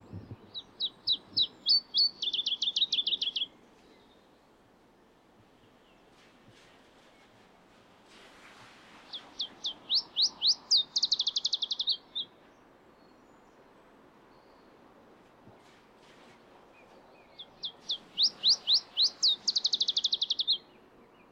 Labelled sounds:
Iberian Chiffchaff (Phylloscopus ibericus)
- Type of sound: song
- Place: Donnington Wood, Telford and Wrekin, England, United Kingdom
- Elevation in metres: 110
- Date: 2016-04-11 09:30
- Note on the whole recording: Vagrant male present for 6 days